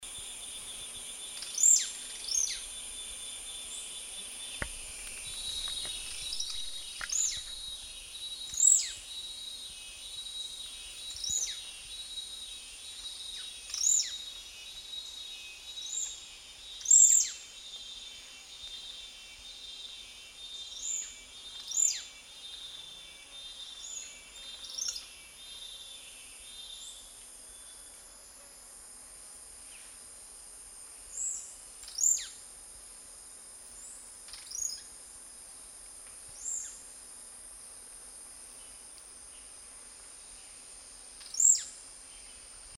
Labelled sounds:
White-ruffed Manakin (Corapipo altera)
- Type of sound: song
- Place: El Chorogo, Puerto Armuelles, Chiriquí, Panama
- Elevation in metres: 400
- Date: 2011-03-06
- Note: Adult male with immature male